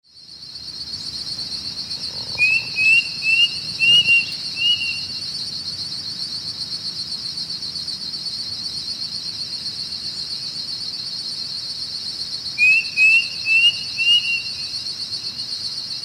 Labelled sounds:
Striped Cuckoo (Tapera naevia)
- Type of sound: song
- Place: Azuay: upper Yunguilla Valley, Ecuador
- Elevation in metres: 1650
- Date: 1998-11-18 6:55